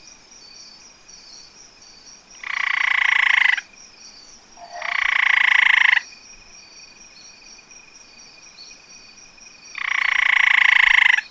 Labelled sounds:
Stiles's Tapaculo (Scytalopus stilesi)
- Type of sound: song